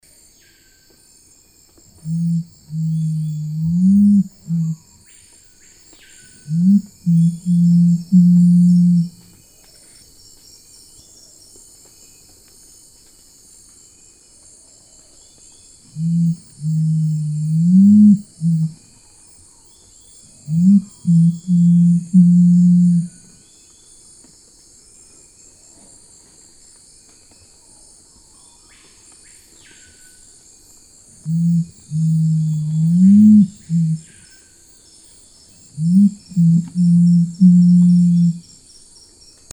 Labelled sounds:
Salvin's Curassow (Mitu salvini)
- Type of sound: Song
- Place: Yasuní Research Station, Parque Nacional Yasuní, Orellana, Ecuador
- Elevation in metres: 280
- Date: 2011-01-10 9:50